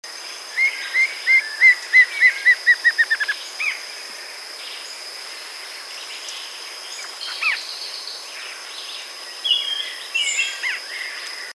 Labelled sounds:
Plain Antvireo (Dysithamnus mentalis)
- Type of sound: call, song
- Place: PP Urugua-i, Misiones, Argentina
- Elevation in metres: 320
- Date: 2002-11-20 08:09
- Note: humid forest - in bamboo - male appeared to be calling and the female singing